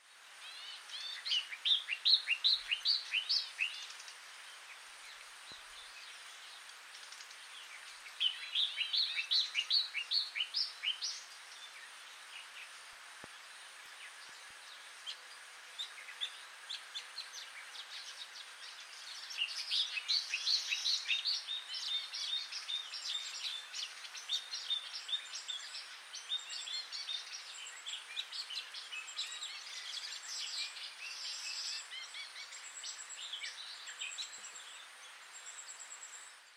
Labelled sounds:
Red-faced Cisticola (Cisticola erythrops)
- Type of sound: song
- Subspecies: erythrops
- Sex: female, male
- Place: Obala, Centre, Cameroon
- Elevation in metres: 550
- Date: 2014-12-13 10:30